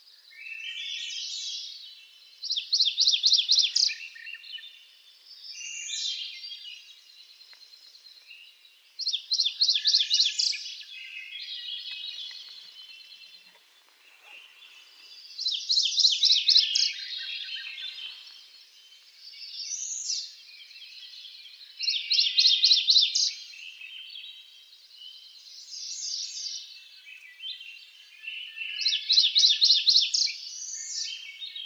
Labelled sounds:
MacGillivray's Warbler (Geothlypis tolmiei)
- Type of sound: song